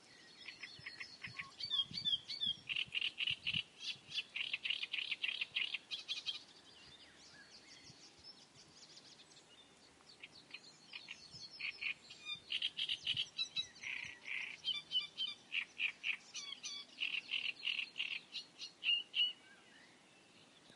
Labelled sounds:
Great Reed Warbler (Acrocephalus arundinaceus)
- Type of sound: song